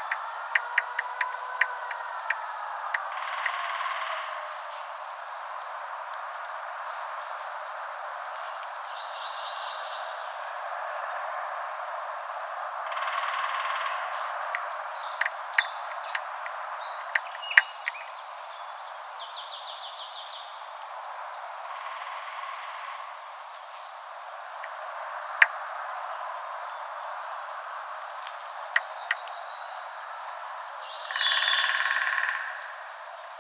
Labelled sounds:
Lesser Spotted Woodpecker (Dryobates minor)
- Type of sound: drumming